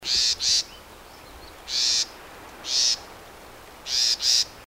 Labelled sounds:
Bewick's Wren (Thryomanes bewickii)
- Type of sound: call
- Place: Warbler Vista, Balcones Canyonlands NWR, Williamson County, Texas, United States
- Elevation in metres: 360
- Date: 2013-06-27 09:00